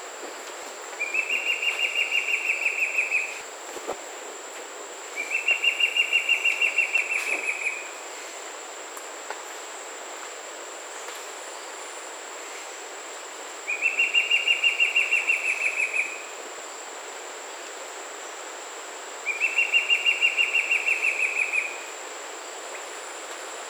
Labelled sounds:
Western Fire-eye (Pyriglena maura)
- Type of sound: song
- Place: Serranía Sadiri, Madidi NP, La Paz, Bolivia
- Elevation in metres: 900
- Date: 2017-11-07 15:30
- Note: High-pass 350 Hz